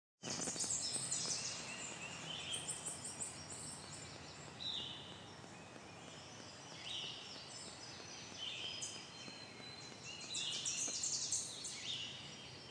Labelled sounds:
Tennessee Warbler (Leiothlypis peregrina)
- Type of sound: song
- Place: Coldwater, DeSoto County, Mississippi, United States
- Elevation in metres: 90
- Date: 2015-04-18 09:30
- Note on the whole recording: Heard singing on nature trails at Arkabutla. Could not locate in the dense foliage